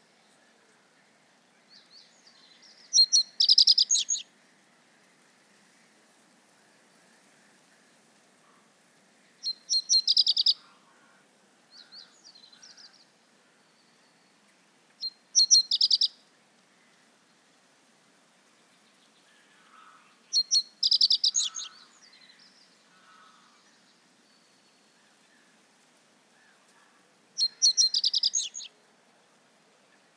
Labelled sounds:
Common Reed Bunting (Emberiza schoeniclus)
- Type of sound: song